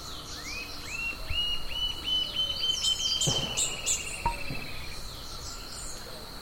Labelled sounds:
Rufous-tailed Jacamar (Galbula ruficauda)
- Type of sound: song
- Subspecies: rufoviridis
- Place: Ecopousada Beira de Mato, São Roque de Minas, Minas Gerais, Brazil
- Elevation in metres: 800
- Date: 2016-12-30 08:00